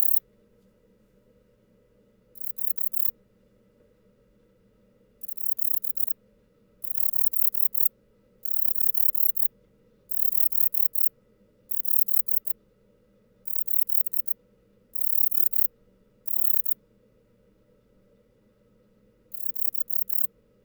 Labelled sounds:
Bicolorana bicolor
- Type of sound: calling song
- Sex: male
- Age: adult
- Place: W Stara Planina Mts., under Kom tourist hostel (new), Bulgaria
- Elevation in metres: 1250
- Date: 2010-10-03 21:10
- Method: studio recording